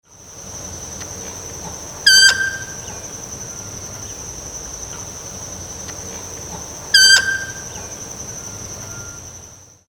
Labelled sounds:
Giant Wood Rail (Aramides ypecaha)
- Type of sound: call
- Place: Laguna del Diario, Maldonado, Uruguay
- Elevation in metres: 10